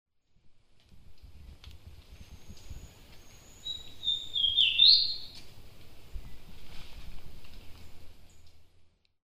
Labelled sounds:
Golden-crowned Warbler (Basileuterus culicivorus)
- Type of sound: song
- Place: Juayua, Sonsonate, El Salvador
- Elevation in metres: 1800
- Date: 2016-06-25 08:30